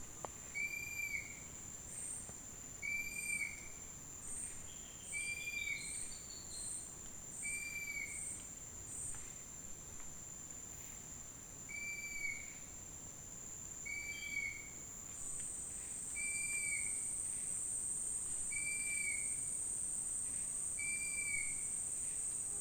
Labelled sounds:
Rufous-crowned Antpitta (Pittasoma rufopileatum)
- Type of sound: song